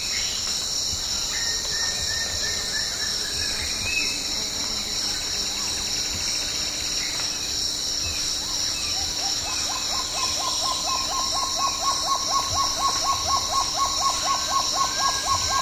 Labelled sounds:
Black-tailed Trogon (Trogon melanurus)